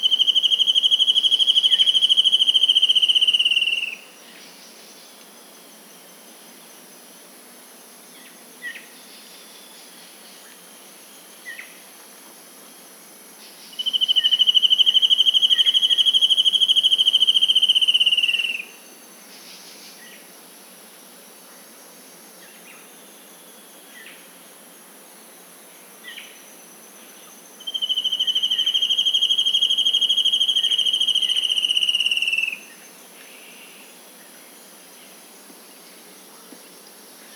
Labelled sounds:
Spot-backed Antshrike (Hypoedaleus guttatus)
- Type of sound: song